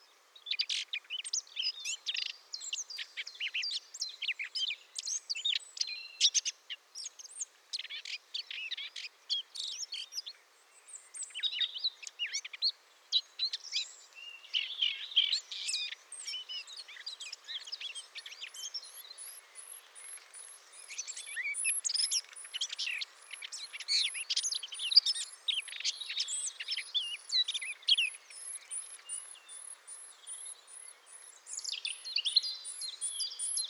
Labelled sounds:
Eurasian Blackcap (Sylvia atricapilla)
- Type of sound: subsong